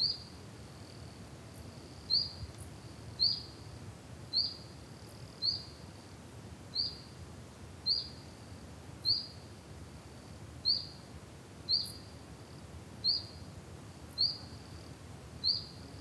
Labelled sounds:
Common Chiffchaff (Phylloscopus collybita)